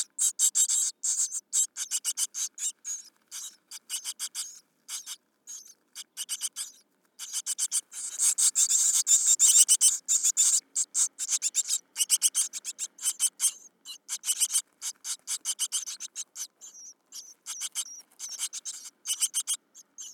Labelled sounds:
Great Tit (Parus major)